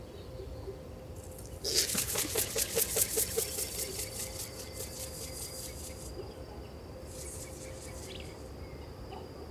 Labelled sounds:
Black Vulture (Coragyps atratus)
- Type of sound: wing beats
- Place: Rio João Mendes, Niterói, Rio de Janeiro, Brazil
- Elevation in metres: 0
- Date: 2022-08-18 07:30